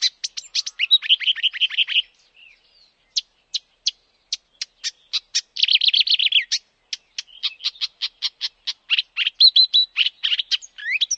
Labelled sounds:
Marsh Warbler (Acrocephalus palustris)